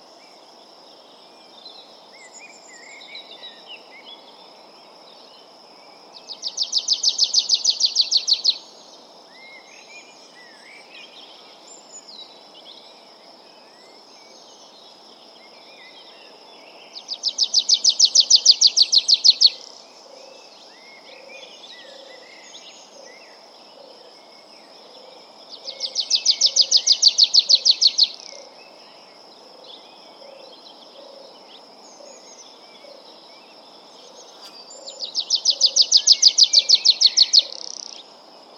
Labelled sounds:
Tree Pipit (Anthus trivialis)
- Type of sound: song